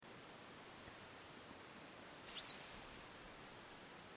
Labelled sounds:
Western Yellow Wagtail (Motacilla flava)
- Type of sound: flight call
- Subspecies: flava
- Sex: male
- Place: Exloo, Borger-Odoorn, Drenthe, Netherlands
- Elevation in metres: 10
- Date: 2012-06-30 16:30